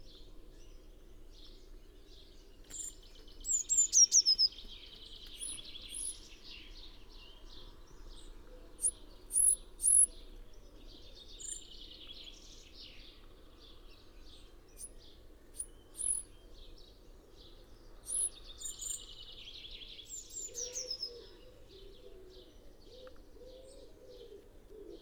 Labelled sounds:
Eurasian Blue Tit (Cyanistes caeruleus)
- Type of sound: call
- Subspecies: obscurus
- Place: Ryedale District (near Helperthorpe), North Yorkshire, England, United Kingdom
- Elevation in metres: 80
- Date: 2022-04-11 06:56